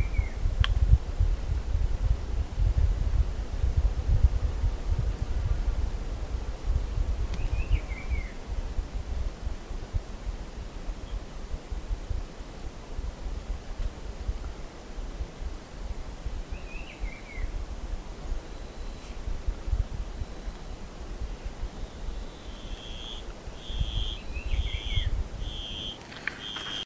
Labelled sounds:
Black-billed Peppershrike (Cyclarhis nigrirostris)
- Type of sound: song